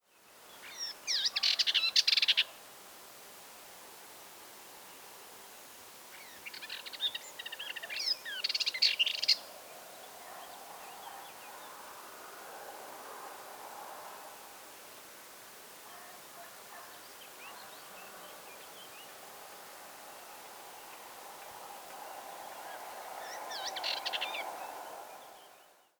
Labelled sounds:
Sardinian Warbler (Curruca melanocephala)
- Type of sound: song
- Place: Cagnac-les-Mines, Tarn, Occitanie, France
- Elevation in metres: 320
- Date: 2017-07-20 15:00
- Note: Responding to short playback of call. High-pass filtered (1000Hz, 6dB)